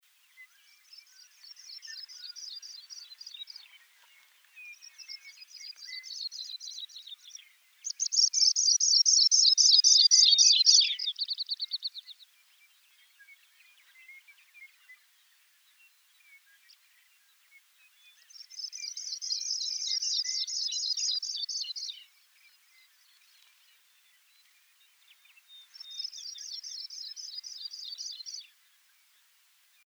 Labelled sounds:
Sprague's Pipit (Anthus spragueii)
- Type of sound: flight song
- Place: Grasslands National Park of Canada (near Val Marie), Division No. 4, Saskatchewan, Canada
- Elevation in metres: 800
- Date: 2014-06-07 07:17
- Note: third recording of this (these) birds; after the third song, there is a series of notes, which I guess were given by the pipit, but I do not know [as general comment, the birds are specks to the naked eye, and I could not always follow them (and could easily have ended up switching individuals if there was more than one bird), so apparent changes in volume at times may reflect better aim of the microphone when regaining visual contact]